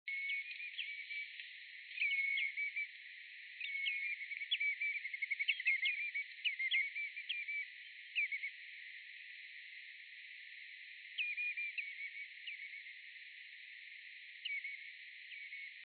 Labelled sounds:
Common Redshank (Tringa totanus)
- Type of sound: call
- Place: Cresswell Pond, Northumberland, United Kingdom
- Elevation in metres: 2
- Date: 2010-11-28 14:30